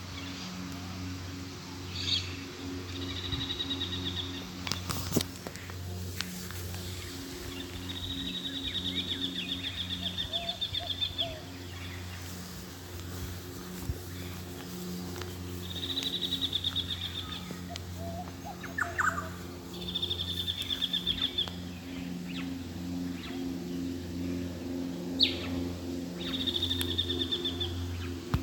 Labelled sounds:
Forest Kingfisher (Todiramphus macleayii)
- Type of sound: call